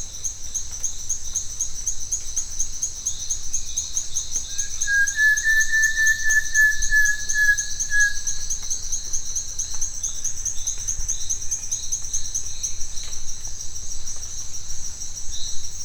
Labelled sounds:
Streak-chested Antpitta (Hylopezus perspicillatus)
- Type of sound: song